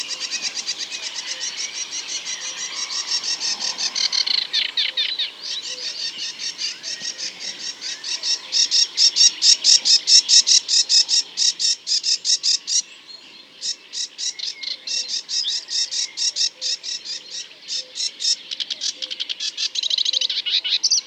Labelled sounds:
Sedge Warbler (Acrocephalus schoenobaenus)
- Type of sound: song
- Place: Les Bréviaires, Yvelines, Île-de-France, France
- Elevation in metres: 170
- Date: 2018-05-13 06:30